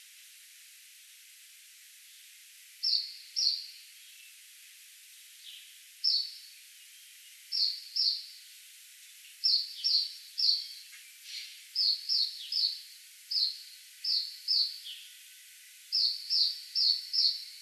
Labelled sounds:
House Sparrow (Passer domesticus)
- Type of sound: song